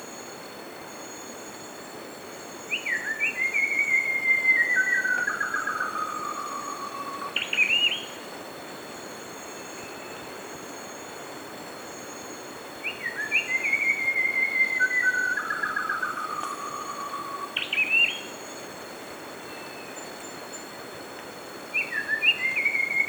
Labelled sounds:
White-browed Shama (Copsychus luzoniensis)
- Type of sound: song
- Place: Pagbilao Zigzag Road (near Pagbilao), Quezon, Calabarzon, Philippines
- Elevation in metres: 170
- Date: 1985-04-13 08:00
- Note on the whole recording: One bird, invisible in dense vegetation near stream, replying to second bird in distance